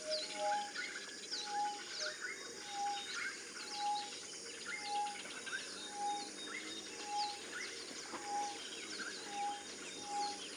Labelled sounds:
Lowland Sooty Boubou (Laniarius leucorhynchus)
- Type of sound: song